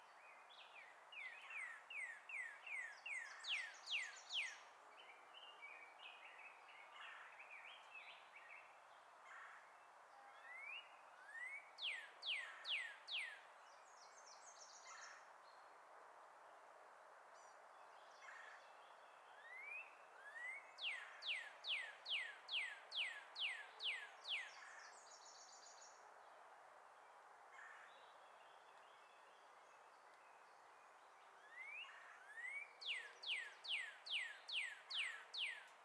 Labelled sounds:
Northern Cardinal (Cardinalis cardinalis)
- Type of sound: song
- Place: Pittsburgh, Allegheny County, Pennsylvania, United States
- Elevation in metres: 320
- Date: 2020-05-10 09:30